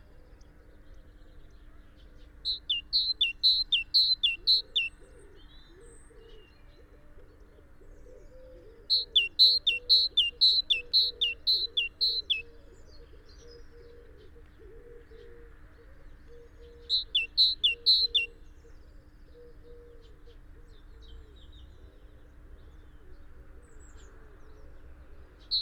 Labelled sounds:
Great Tit (Parus major)